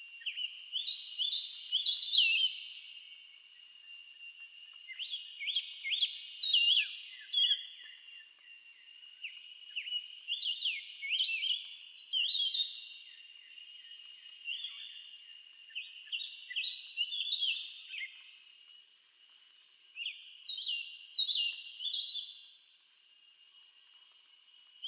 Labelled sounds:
Puff-backed Bulbul (Euptilotus eutilotus)